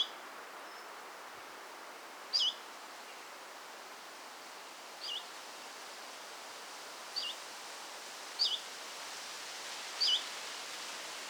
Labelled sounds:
Common Chiffchaff (Phylloscopus collybita)
- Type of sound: sweeoo call